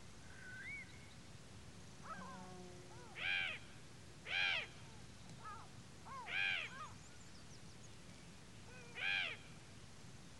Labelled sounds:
Northern Raven (Corvus corax)
- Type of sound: call